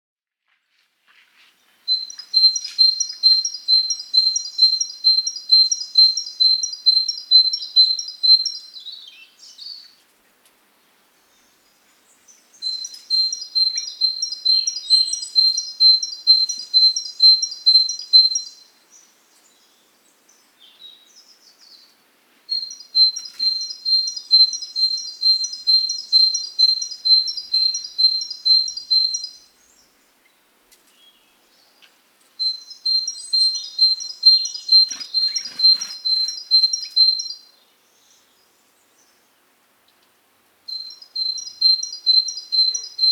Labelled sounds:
Great Tit (Parus major)
- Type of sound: song
- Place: Costa del Sol (near Benahavís), Málaga, Andalucía, Spain
- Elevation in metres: 200
- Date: 2016-03-23 09:00